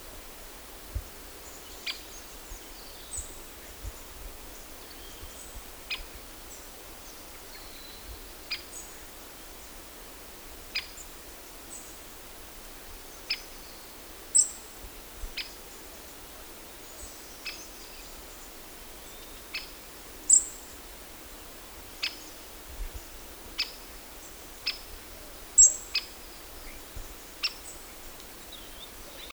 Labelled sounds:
Great Spotted Woodpecker (Dendrocopos major)
- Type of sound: call